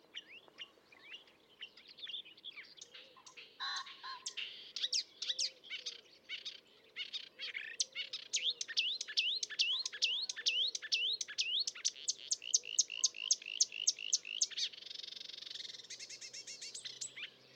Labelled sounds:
Marsh Warbler (Acrocephalus palustris)
- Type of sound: song